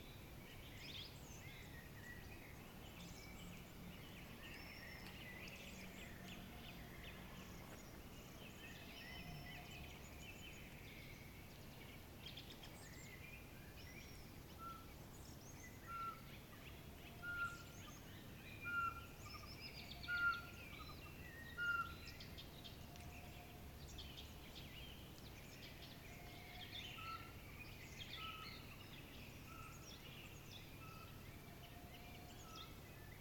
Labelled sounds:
Eurasian Pygmy Owl (Glaucidium passerinum)
- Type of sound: call, song
- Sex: male
- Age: adult
- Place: Soltau-Fallingbostel (near Wietzendorf), Niedersachsen, Germany
- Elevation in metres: 80
- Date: 2021-03-31 20:15
- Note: Bird seen flying over into large coniferous tree